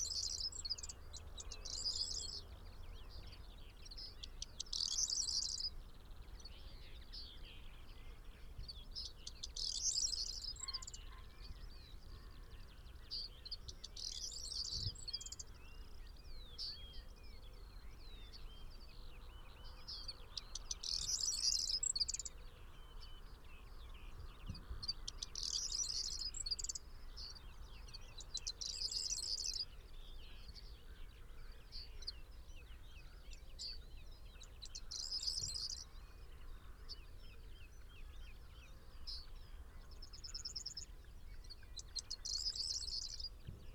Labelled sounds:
Corn Bunting (Emberiza calandra)
- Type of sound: song